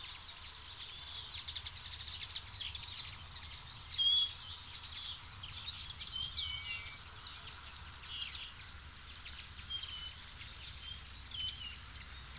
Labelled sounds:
Common Linnet (Linaria cannabina)